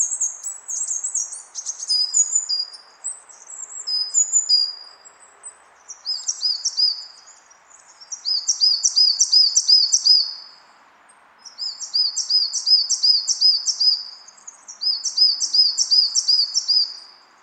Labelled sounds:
Coal Tit (Periparus ater)
- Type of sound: song
- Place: Imediações do Quartel Militar de Braga (near Braga), Braga, Portugal
- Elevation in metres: 190
- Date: 2024-03-20 9:34